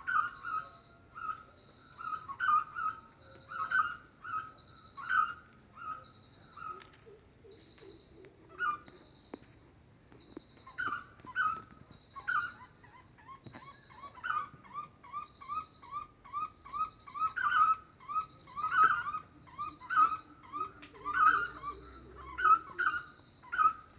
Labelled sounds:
Yellow-fronted Barbet (Psilopogon flavifrons)